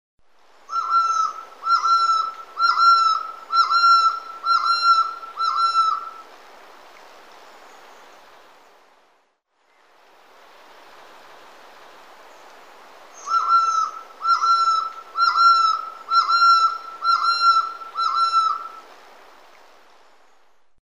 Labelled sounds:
Golden-headed Quetzal (Pharomachrus auriceps)
- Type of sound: territorial song
- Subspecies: auriceps
- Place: Pichincha: Mindo area, Ecuador
- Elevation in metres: 1400
- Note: Moore et al. 2013: Bird Sounds of Ecuador DVD Looped once with natural interval